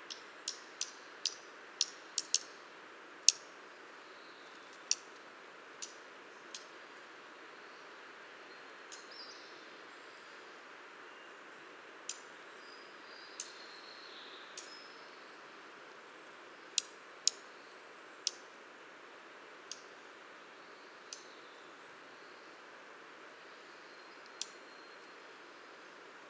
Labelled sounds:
Dark-eyed Junco (Junco hyemalis)
- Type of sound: call